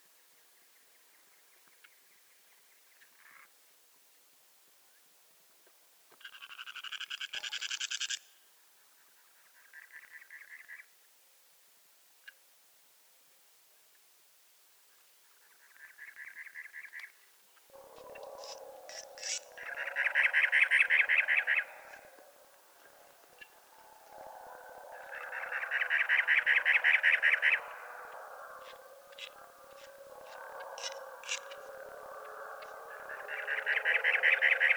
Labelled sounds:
Cactus Wren (Campylorhynchus brunneicapillus)